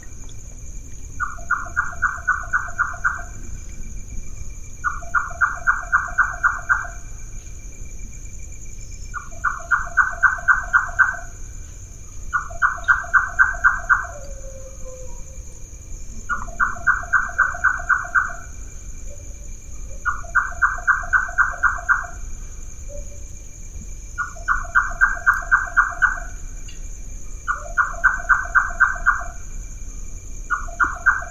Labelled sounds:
Jungle Nightjar (Caprimulgus indicus)
- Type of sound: call
- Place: Khotigao, Uttara Kannada, Goa, India
- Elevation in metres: 110
- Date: 2009-03-08 19:30